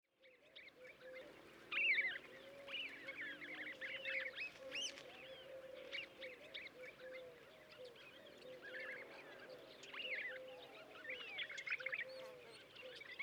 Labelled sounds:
Grey Hypocolius (Hypocolius ampelinus)
- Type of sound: call
- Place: Dez Protected Area, Iran
- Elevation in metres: 40
- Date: 2017-04-13 17:51